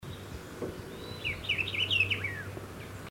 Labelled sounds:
Rufous-browed Peppershrike (Cyclarhis gujanensis)
- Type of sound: song
- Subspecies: virenticeps
- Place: Azuay: 2 km E Calderon, Ecuador
- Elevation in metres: 1450
- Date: 1991-02-16 07:40